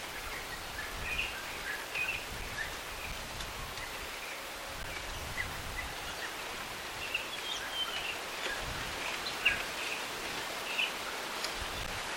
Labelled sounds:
Grey Friarbird (Philemon kisserensis)
- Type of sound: call